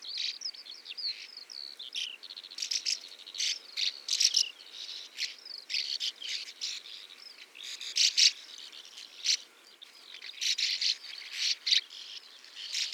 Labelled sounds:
Sand Martin (Riparia riparia)
- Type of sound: alarm call, call, flight call, song
- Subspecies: ijimae
- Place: Kabansk, Kabansky District, Buryatiya Republits, Russian Federation
- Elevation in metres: 460
- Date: 2019-06-21 05:00